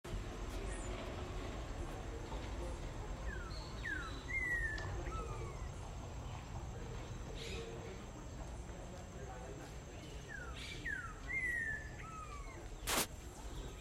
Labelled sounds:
Blue-grey Saltator (Saltator coerulescens)
- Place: Yantzaza (Yanzatza) (near Yantzaza), Yantzaza, Zamora Chinchipe, Ecuador
- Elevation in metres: 800
- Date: 2021-05-03 05:00